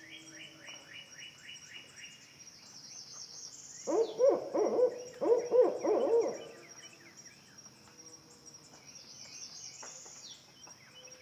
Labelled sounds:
Barred Owl (Strix varia)
- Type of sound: song